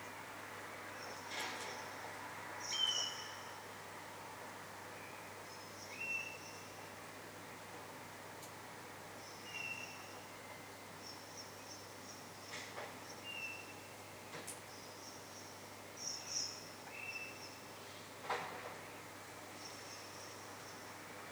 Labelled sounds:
European Golden Plover (Pluvialis apricaria)